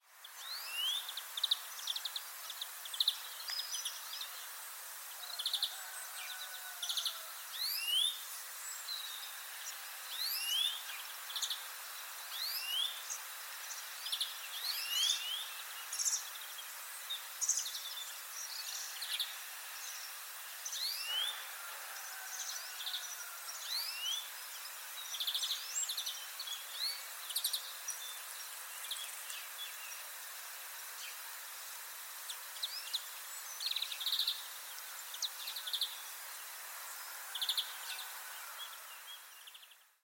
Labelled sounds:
European Greenfinch (Chloris chloris)
- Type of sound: call, flight call
- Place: Briteiros (Santo Estêvão), Guimarães, Braga, Portugal
- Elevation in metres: 130
- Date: 2022-03-05 14:12